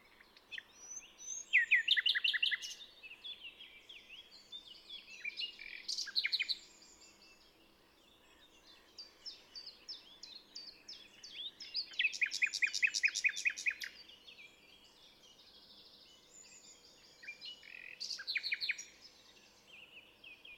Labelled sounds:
Common Nightingale (Luscinia megarhynchos)
- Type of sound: song